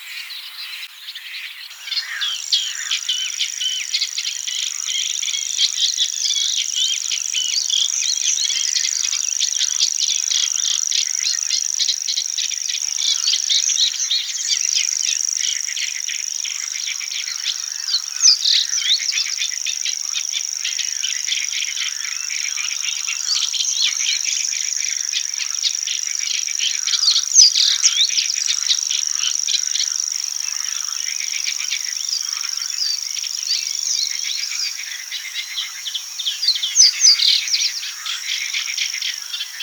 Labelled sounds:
Common Grasshopper Warbler (Locustella naevia)